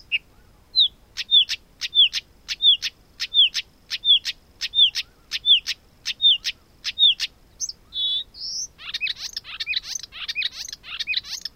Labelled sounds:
Blyth's Reed Warbler (Acrocephalus dumetorum)
- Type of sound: song